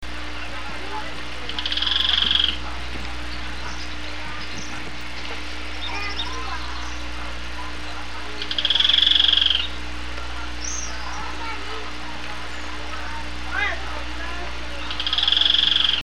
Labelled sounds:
Yellow-chinned Spinetail (Certhiaxis cinnamomeus)
- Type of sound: song
- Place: Engenho Moreno, Água Preta, Pernambuco, Brazil
- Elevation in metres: 50
- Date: 2003-10-19 15:30